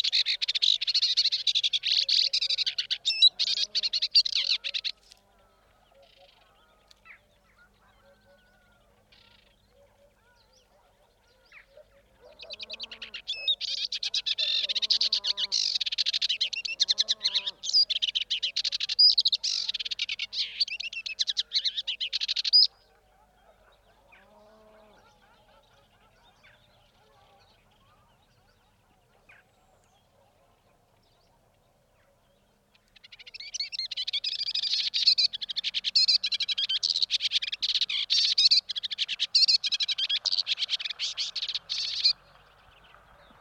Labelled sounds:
Sykes's Warbler (Iduna rama)
- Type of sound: song